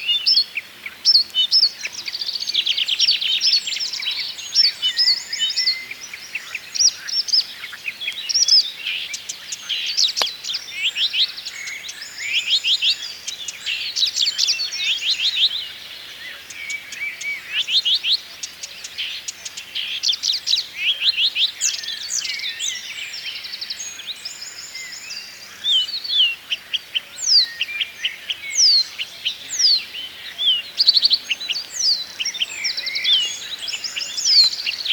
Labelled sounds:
Blyth's Reed Warbler (Acrocephalus dumetorum)
- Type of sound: song